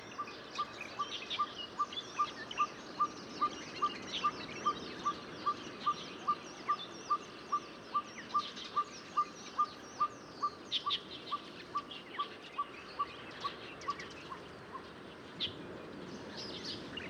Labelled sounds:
White-breasted Waterhen (Amaurornis phoenicurus)
- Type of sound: call
- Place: Qixingtan Beach, Taiwan
- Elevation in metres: 10
- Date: 2021-03-31 07:00